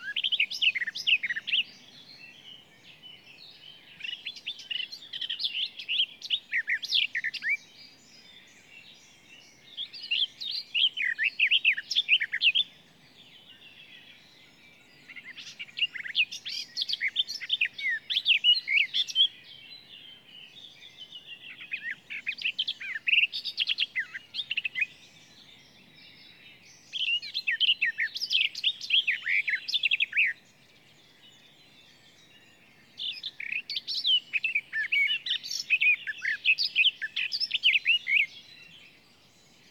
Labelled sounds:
Garden Warbler (Sylvia borin)
- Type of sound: song